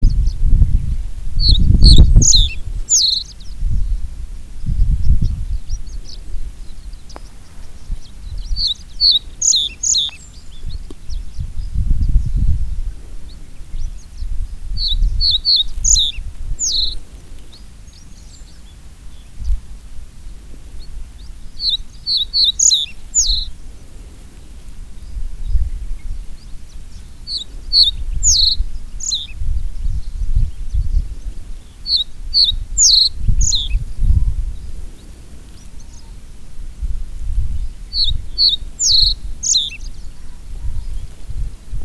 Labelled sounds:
Common Reed Bunting (Emberiza schoeniclus)
- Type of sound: song
- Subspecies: pyrrhulina
- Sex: male
- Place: Khasanskiy rayon, Primorskiy kray, Russian Federation
- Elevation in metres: 130
- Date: 2015-05-28 10:30